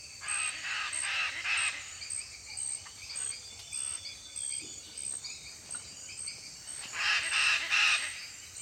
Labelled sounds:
Chestnut-fronted Macaw (Ara severus)
- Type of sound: flight call
- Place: Saul, Arrondissement of St.-Laurent-du-Maroni, French Guiana
- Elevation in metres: 260
- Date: 2022-11-18 18:00